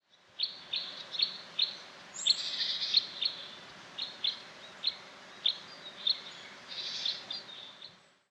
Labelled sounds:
Red Crossbill (Loxia curvirostra)
- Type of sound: flight call
- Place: Kåddis, Umeå, Västerbottens län, Sweden
- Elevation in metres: 60
- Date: 2023-07-22 07:30
- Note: SNR 36dB (ISO/ITU). Call type N4/C